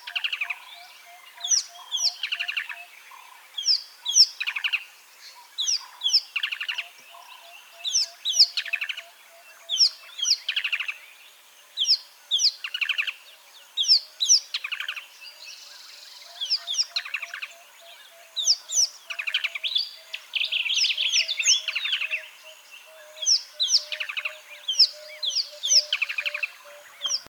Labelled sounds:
Rattling Cisticola (Cisticola chiniana)
- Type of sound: song